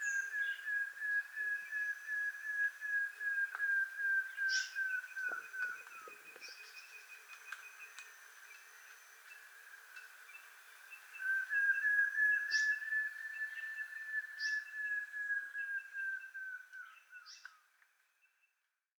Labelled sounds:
Chocolate-backed Kingfisher (Halcyon badia)
- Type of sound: song